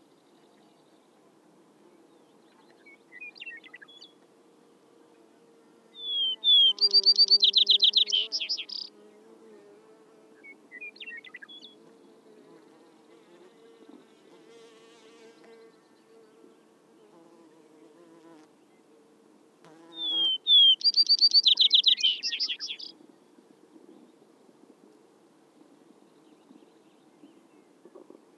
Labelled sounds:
Vesper Sparrow (Pooecetes gramineus)
- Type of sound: song